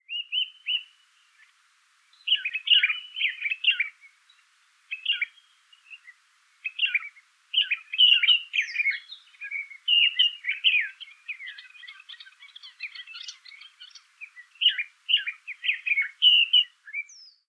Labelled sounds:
White-throated Robin-Chat (Cossypha humeralis)
- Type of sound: song
- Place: JB Marks Local Municipality, Southern DC, North West, South Africa
- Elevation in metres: 1500
- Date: 2019-08-15 07:00
- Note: Calling from large tree. Wind noise reduced